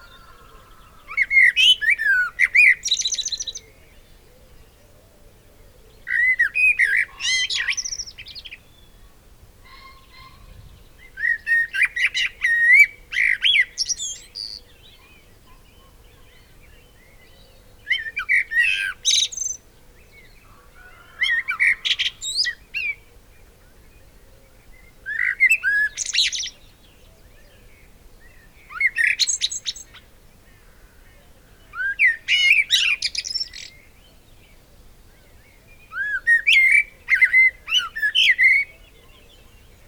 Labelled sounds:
Common Blackbird (Turdus merula)